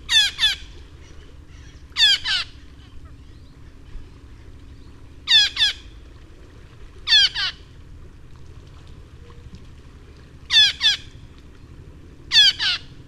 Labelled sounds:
Red-breasted Parakeet (Psittacula alexandri)
- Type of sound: call